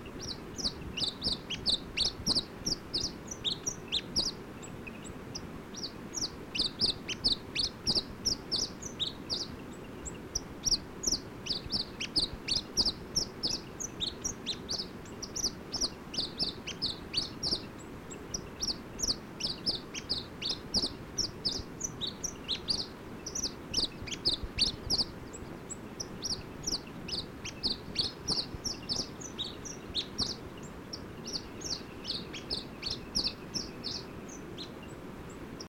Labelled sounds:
Glossy Flowerpiercer (Diglossa lafresnayii)
- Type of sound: song